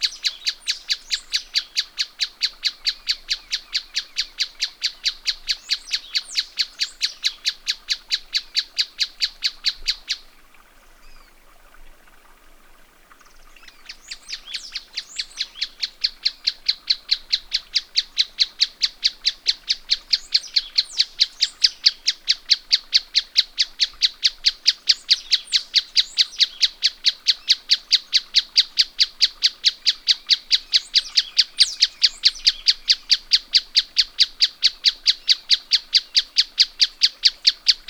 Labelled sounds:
Mouse-colored Tapaculo (Scytalopus speluncae)
- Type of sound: song